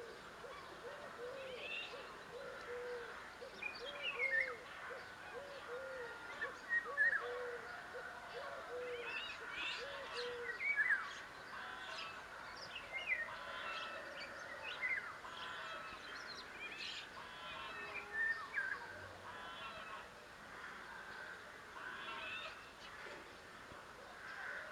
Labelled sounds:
Eurasian Golden Oriole (Oriolus oriolus)